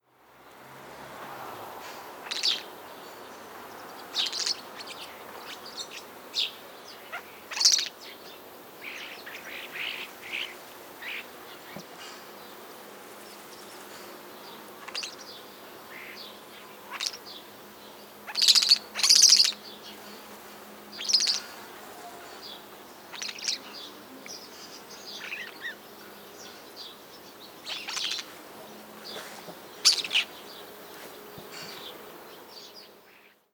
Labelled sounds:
Common Starling (Sturnus vulgaris)
- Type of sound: call, flight call
- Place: Gmina Krzemieniewo (near Bojanice), leszczyński, wielkopolskie, Poland
- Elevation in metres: 100
- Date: 2021-08-12 08:30